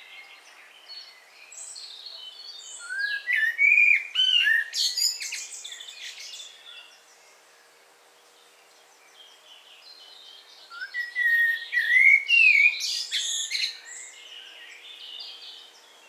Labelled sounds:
Common Blackbird (Turdus merula)
- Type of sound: song